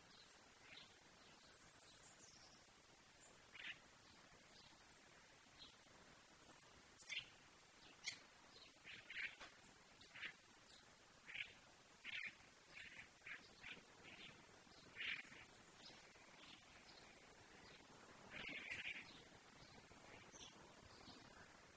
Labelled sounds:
Common Starling (Sturnus vulgaris)